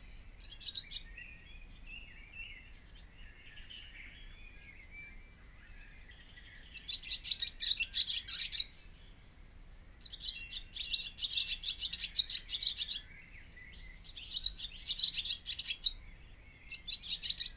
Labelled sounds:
Barn Swallow (Hirundo rustica)
- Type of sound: song